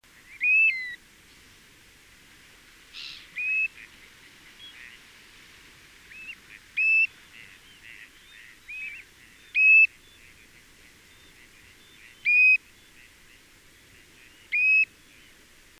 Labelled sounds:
European Golden Plover (Pluvialis apricaria)
- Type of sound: flight call
- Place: Gmina Stegna, Nowy Dwór Gdański County, Pomeranian Voivodeship, Poland
- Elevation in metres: 0
- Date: 2015-09-20 14:00
- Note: Call with overtone